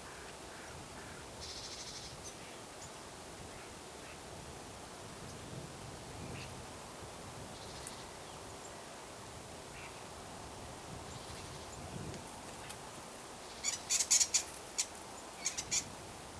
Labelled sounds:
Common Starling (Sturnus vulgaris)